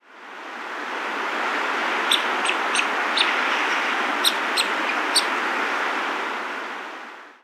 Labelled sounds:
Blue-winged Teal (Spatula discors)
- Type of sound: call
- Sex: male
- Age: adult
- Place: Morro Coast Audubon Society Sweet Springs Nature Preserve (near Baywood-Los Osos), San Luis Obispo County, California, United States
- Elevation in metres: 0
- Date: 2022-03-30 12:01
- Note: Per Peterson's: Pseep given all year by males. (Sennheiser ME62 omni mic, 24 inch Roché parabola, Marantz PMD 661)